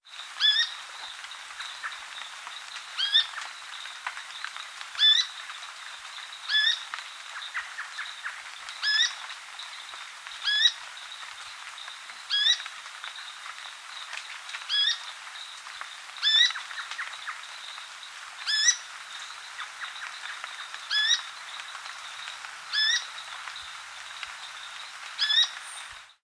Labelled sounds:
Rufous Spinetail (Synallaxis unirufa)
- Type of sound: song
- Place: Abra Patricia road, San Martín, Peru
- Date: 2007-12-29 08:45
- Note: ID certainty 100%. (Archiv. tape 523 side A track 96 seq. A)